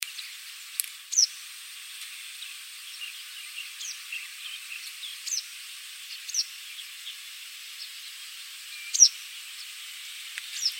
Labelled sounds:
Eastern Yellow Wagtail (Motacilla tschutschensis)
- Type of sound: flight call
- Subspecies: tschutschensis
- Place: Kin, Okinawa, Japan
- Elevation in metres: 10
- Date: 2014-09-01 08:30
- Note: Flyover, Exact Location